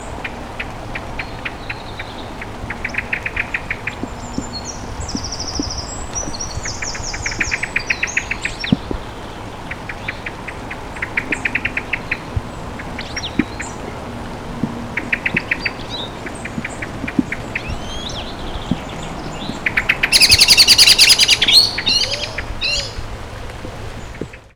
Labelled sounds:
Common Blackbird (Turdus merula)
- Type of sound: call
- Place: Dublin, Dublin City, County Dublin, Ireland
- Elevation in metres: 30
- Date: 2017-05-27 08:00